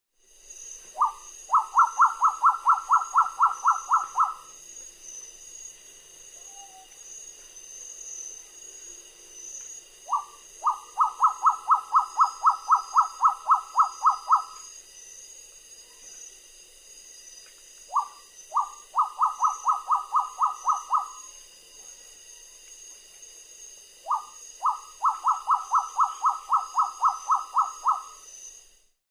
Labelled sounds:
Bates's Nightjar (Caprimulgus batesi)